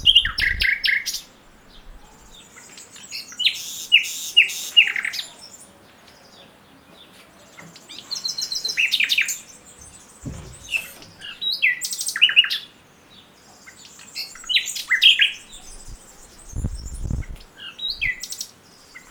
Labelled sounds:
Common Nightingale (Luscinia megarhynchos)
- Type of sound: song